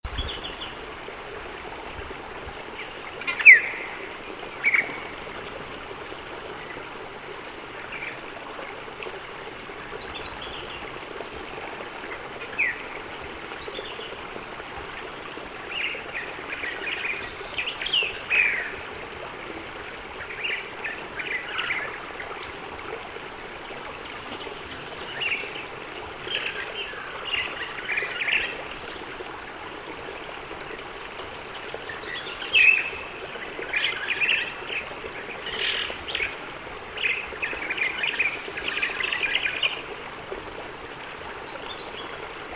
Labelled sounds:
Pale-winged Starling (Onychognathus nabouroup)
- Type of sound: call
- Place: Central Karoo DC, Central Karoo DC, Western Cape, South Africa
- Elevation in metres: 1000
- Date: 2015-10-16 08:00
- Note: Two birds seen on rocks on a cliff above a stream in the central Karoo in the early morning